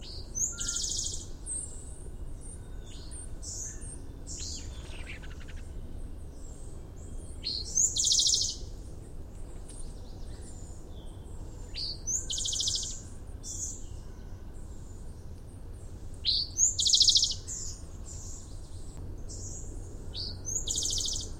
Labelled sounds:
Spotted Towhee (Pipilo maculatus)
- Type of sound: song
- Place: Mex DF entrance Desierto de los Leones, Mexico
- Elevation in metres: 2900
- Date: 2015-06-16 09:00